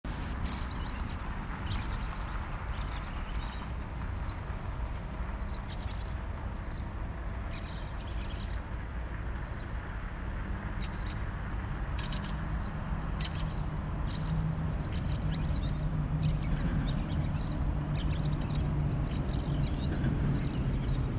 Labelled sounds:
Fieldfare (Turdus pilaris)
- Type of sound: song
- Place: Uppsala, Sweden
- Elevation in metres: 10
- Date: 2020-04-07 07:30
- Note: In a tree close to the city hospital